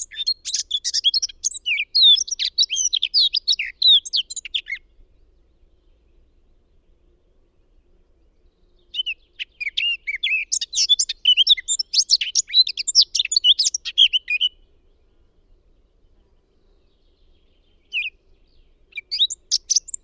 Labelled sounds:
Eurasian Blackcap (Sylvia atricapilla)
- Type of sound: song